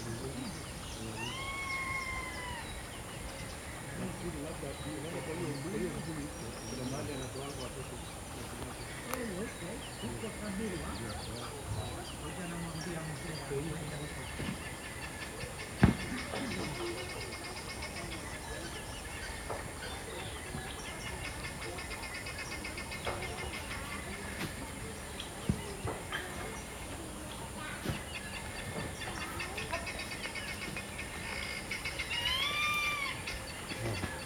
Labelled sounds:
African Cuckoo-Hawk (Aviceda cuculoides)
- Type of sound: call
- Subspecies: verreauxii
- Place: Kilalinda, Tsavo, Makueni County, Kenya
- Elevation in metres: 500
- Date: 2023-01-04 07:32
- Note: Bird calling in mixed exotic and thorn riverine garden, about 15 feet high. Recording amplified using Audacity